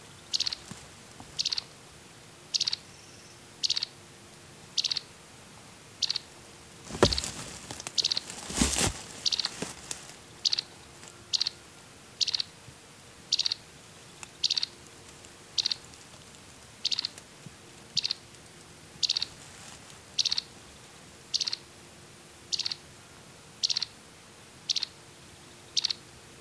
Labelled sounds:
White-throated Tyrannulet (Mecocerculus leucophrys)
- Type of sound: dawn song